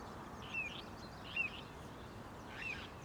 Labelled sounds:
Little Ringed Plover (Charadrius dubius)
- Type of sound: flight call
- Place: Wijk bij Duurstede, Wijk bij Duurstede, Utrecht, Netherlands
- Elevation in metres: 10
- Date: 2020-04-17 8:51
- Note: Flight calls of a single individual at possible breeding location